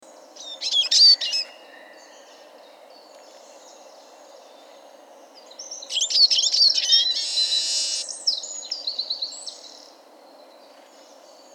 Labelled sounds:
Eurasian Siskin (Spinus spinus)
- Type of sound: call, song
- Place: Forêt de Sénart (near Montgeron), Essonne, Île-de-France, France
- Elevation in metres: 80
- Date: 2016-04-06 11:30
- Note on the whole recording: Two birds, one focused, the other not. At the end flying off and joining together